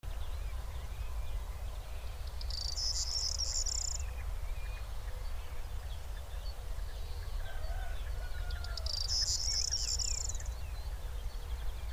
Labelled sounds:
Corn Bunting (Emberiza calandra)
- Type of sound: song
- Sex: male
- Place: espartinas, sevilla, andalucía, Spain
- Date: 2017-03-18
- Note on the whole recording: Grabado en un olivar avandonado cerca de uno que sí se trabaja